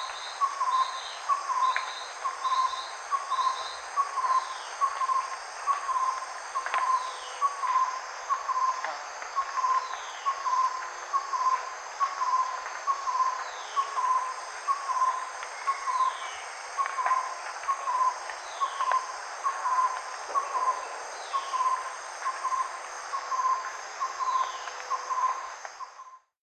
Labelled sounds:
Chestnut-headed Crake (Rufirallus castaneiceps)
- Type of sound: song